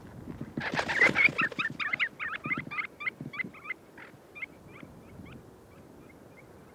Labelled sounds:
Rufous-bellied Seedsnipe (Attagis gayi)
- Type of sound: alarm call, call
- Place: Santa Eulalia road, Lima, Peru
- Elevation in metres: 2600
- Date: 2015-06-02 11:00